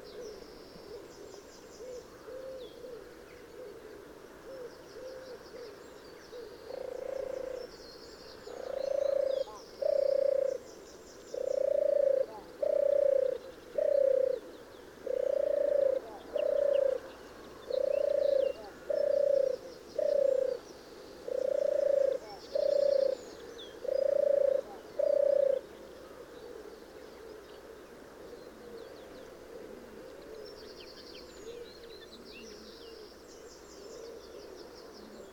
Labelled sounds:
European Turtle Dove (Streptopelia turtur)
- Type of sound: song